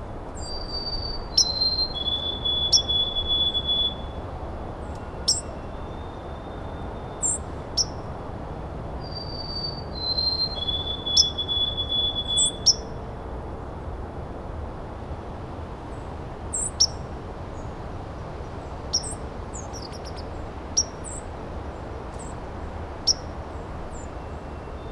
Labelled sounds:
White-throated Sparrow (Zonotrichia albicollis)
- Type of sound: song